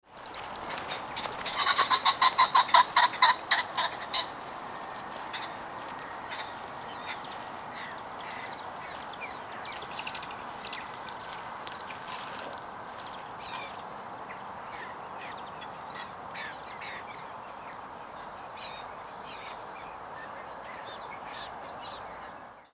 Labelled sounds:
Common Pheasant (Phasianus colchicus)
- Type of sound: alarm calls on taking flight & calls of females and 1st year birds
- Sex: female
- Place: Clandon, Surrey, United Kingdom
- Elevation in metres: 85
- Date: 2008-12-06 08:15